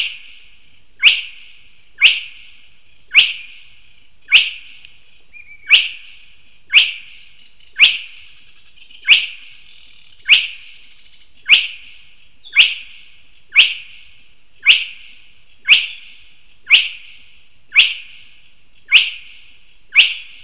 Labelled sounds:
Spotted Crake (Porzana porzana)
- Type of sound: song